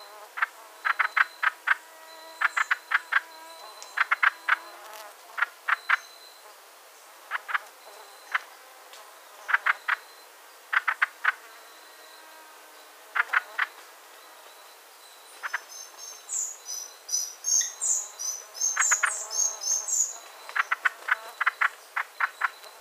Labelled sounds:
Chestnut-breasted Wren (Cyphorhinus thoracicus)
- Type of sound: call